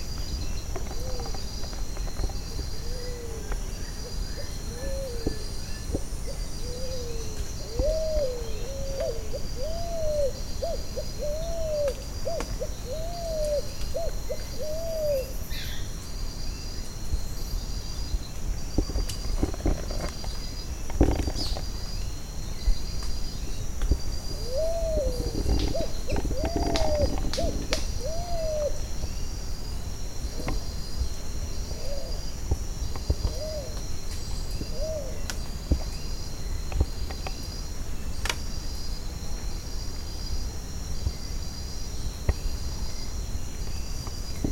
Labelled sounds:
Pale-vented Pigeon (Patagioenas cayennensis)
- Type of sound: song